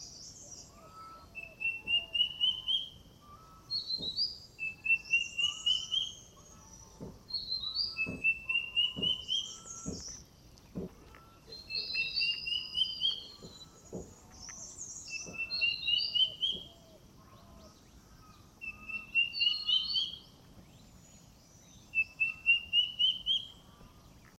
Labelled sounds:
Fork-tailed Drongo-Cuckoo (Surniculus dicruroides)
- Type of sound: call